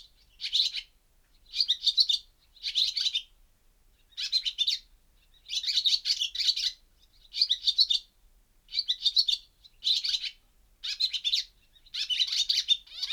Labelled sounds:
Barn Swallow (Hirundo rustica)
- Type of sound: song